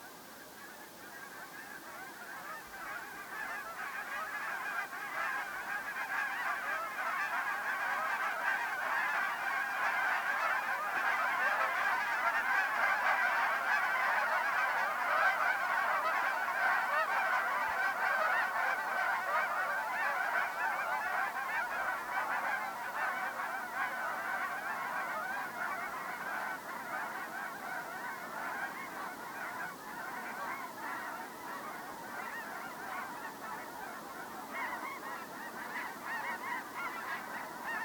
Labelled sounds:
Snow Goose (Anser caerulescens)
- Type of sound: call
- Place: Cut Bank, Glacier County, Montana, United States
- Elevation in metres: 1100
- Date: 2017-11-04 19:46